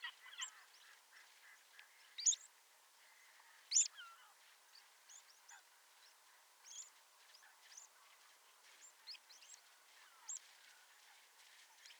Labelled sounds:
European Rock Pipit (Anthus petrosus)
- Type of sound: flight call